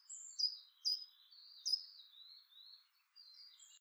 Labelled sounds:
Short-toed Treecreeper (Certhia brachydactyla)
- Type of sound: call
- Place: Dahme-Spreewald (near Heidesee), Brandenburg, Germany
- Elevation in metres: 40
- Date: 2022-06-25 04:59